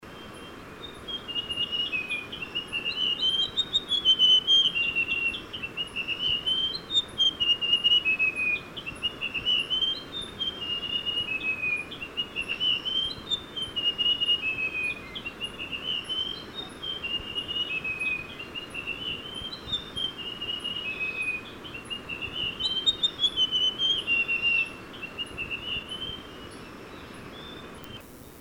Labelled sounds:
Russet-crowned Warbler (Myiothlypis coronata)
- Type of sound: duet
- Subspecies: elata
- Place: Carchi: Loma Laurel, Ecuador
- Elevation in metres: 2350
- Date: 1990-11-19